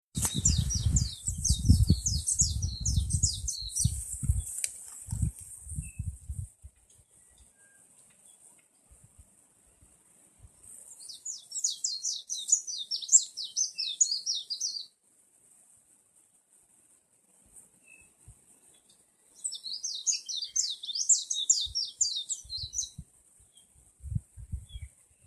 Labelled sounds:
Akekee (Loxops caeruleirostris)
- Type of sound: call, song
- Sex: male
- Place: Alaka'i Wilderness Preserve, Halepa'akai Stream, Kauai, Hawaii, United States
- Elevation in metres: 1300
- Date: 2015-03-14 14:00